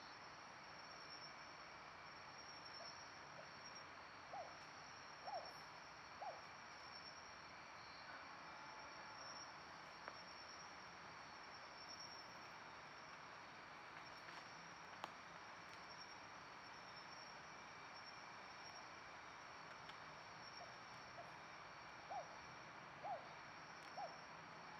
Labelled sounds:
Mottled Owl (Strix virgata)
- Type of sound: song
- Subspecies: centralis
- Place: ZooMAT, Tuxtla Gutiérrez, Chiapas, Mexico
- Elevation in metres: 700
- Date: 2017-10-25 20:00